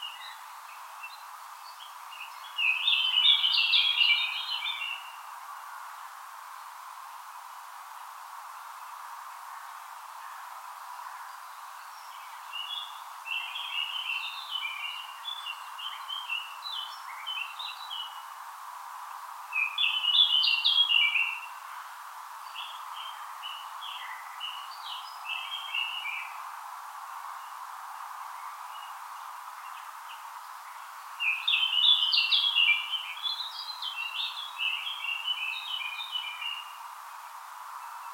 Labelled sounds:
Eurasian Blackcap (Sylvia atricapilla)
- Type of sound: song